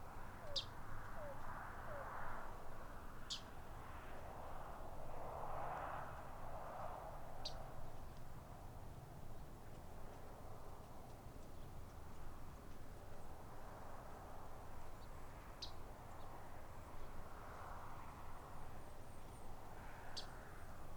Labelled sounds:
Common Yellowthroat (Geothlypis trichas)
- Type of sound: call
- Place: Arcata, Humboldt County, California, United States
- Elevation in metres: 10
- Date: 2015-08-01 09:25